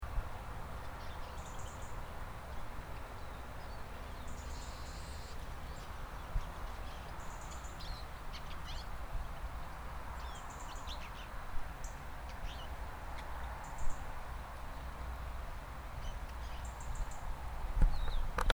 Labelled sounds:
Eurasian Siskin (Spinus spinus)
- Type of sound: call
- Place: Great Britain, Rutland, England, United Kingdom
- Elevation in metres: 110
- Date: 2022-01-11 10:30
- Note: Calls from flock of c70 birds feeding in alders by canal; a few Goldfinches also with them